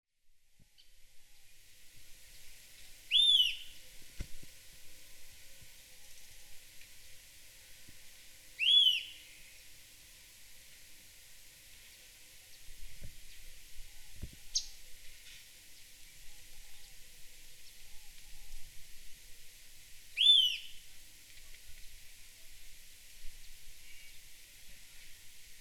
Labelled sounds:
Nutting's Flycatcher (Myiarchus nuttingi)
- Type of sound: call
- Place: Aguilares, Aguilares, San Salvador, El Salvador
- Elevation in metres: 320
- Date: 2017-03-24 12:30